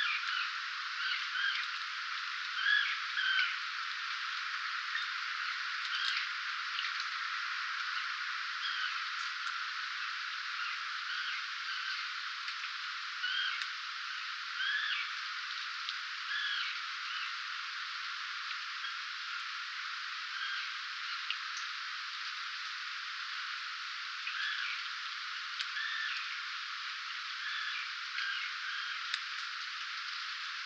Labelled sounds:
Common Tern (Sterna hirundo)